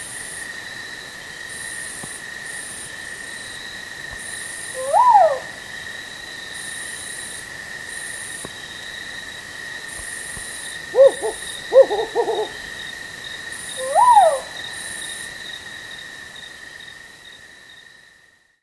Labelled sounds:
African Wood Owl (Strix woodfordii)